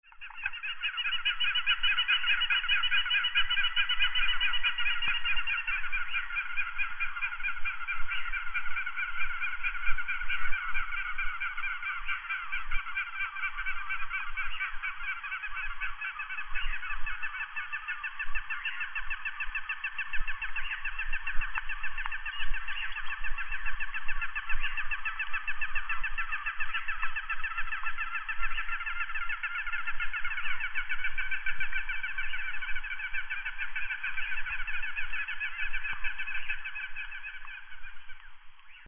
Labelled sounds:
Double-striped Thick-knee (Burhinus bistriatus)
- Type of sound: call, song
- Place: Colima, Cuscatlan, El Salvador
- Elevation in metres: 260
- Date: 2013-03-26 22:30
- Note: Recorded at Colima Natural Protected Area, Cuscatlán. Amplified recording